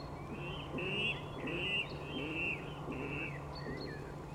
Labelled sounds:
Water Rail (Rallus aquaticus)
- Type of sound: call
- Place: Saint-Malo-de-Guersac, Loire-Atlantique, Pays de la Loire, France
- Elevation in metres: 0
- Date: 2021-04-15 18:30